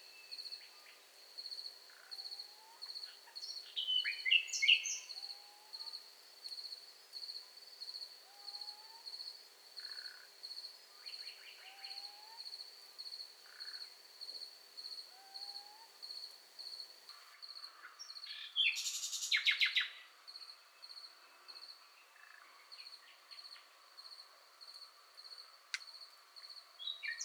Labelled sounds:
Common Nightingale (Luscinia megarhynchos)